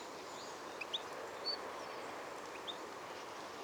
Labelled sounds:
Common Chiffchaff (Phylloscopus collybita)
- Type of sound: call
- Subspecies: tristis
- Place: Herblay, Val-d'Oise, Île-de-France, France
- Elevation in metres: 20
- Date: 2020-11-28 08:00